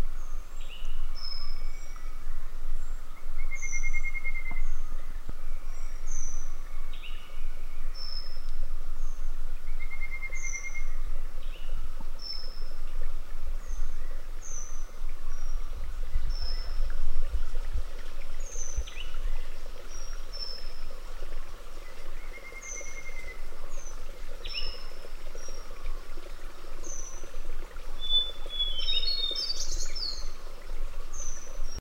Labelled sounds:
Lesser Shortwing (Brachypteryx leucophris)
- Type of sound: song